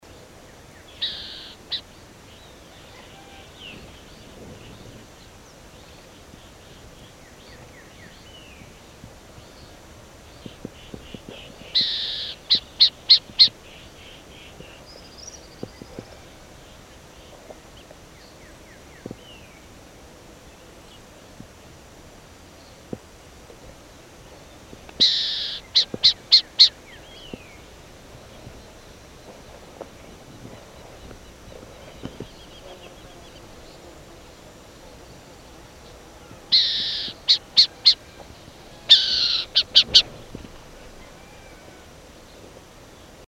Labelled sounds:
Burrowing Owl (Athene cunicularia)
- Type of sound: call
- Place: Playón Rio Orteguaza - Vereda Canelos, Colombia
- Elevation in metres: 240
- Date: 2021-12-16 08:30